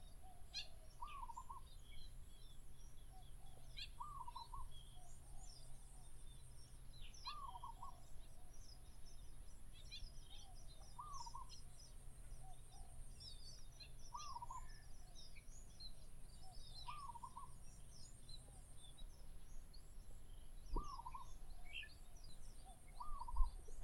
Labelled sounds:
Zebra Dove (Geopelia striata)
- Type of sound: song
- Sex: male
- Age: adult
- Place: Suthep (near Chiang Mai), Mueang Chiang Mai District, Chiang Mai, Thailand
- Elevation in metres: 340
- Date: 2023-11-11 12:30